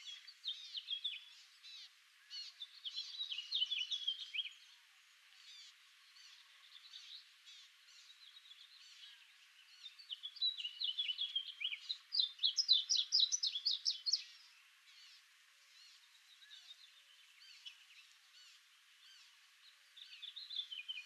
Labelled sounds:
Varied Bunting (Passerina versicolor)
- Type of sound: song